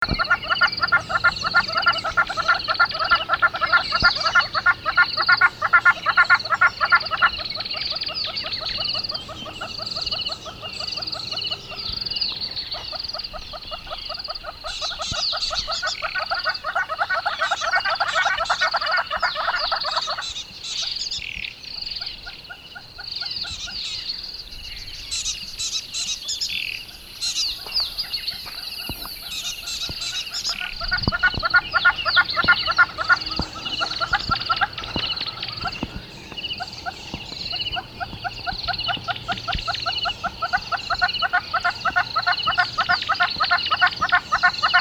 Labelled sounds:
Southern Yellow-billed Hornbill (Tockus leucomelas)
- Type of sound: call
- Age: adult
- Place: Near Zaakkuil Lodge, Hammanskraal, Limpopo, South Africa
- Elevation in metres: 1000
- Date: 2020-12-20 10:00